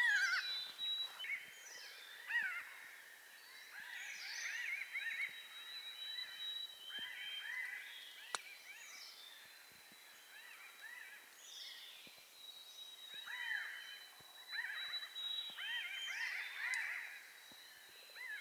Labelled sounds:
Pinyon Jay (Gymnorhinus cyanocephalus)
- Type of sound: call